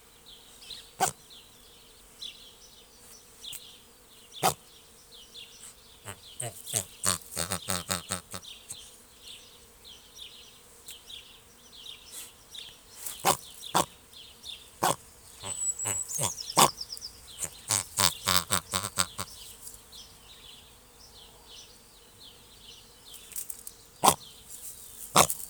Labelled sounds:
Great Bustard (Otis tarda)
- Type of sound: call
- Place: Havelland (near Nennhausen), Brandenburg, Germany
- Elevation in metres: 30
- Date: 2022-05-04 16:00